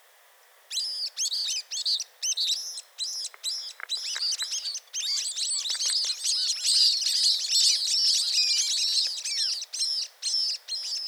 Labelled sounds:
White-collared Swift (Streptoprocne zonaris)
- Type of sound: flight call